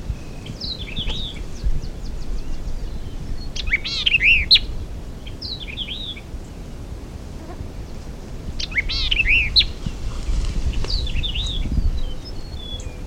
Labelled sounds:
White-eyed Vireo (Vireo griseus)
- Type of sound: song